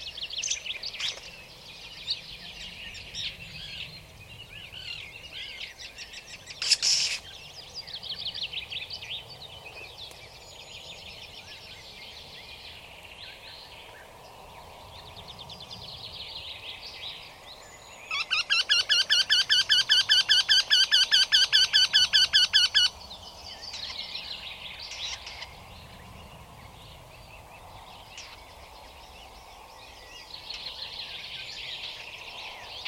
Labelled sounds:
Red-backed Shrike (Lanius collurio)